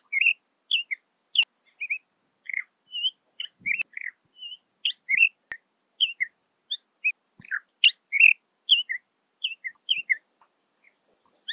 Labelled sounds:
Ant-eating Chat (Myrmecocichla formicivora)
- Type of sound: song
- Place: Klerksdorp, Southern DC, North West, South Africa
- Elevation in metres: 1400
- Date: 2018-04-21 09:30
- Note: Bird calling from low grass tufts. Some extra noise cut out and wind noise filtered